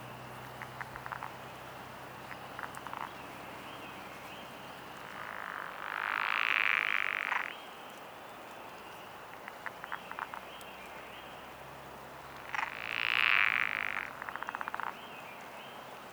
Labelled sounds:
Pickerel Frog (Lithobates palustris)
- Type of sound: advertisement call
- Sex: male
- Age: adult
- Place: GWNF, Bealer's Ferry Pond, Page County, Virginia, United States
- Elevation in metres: 200
- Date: 2024-03-28 12:11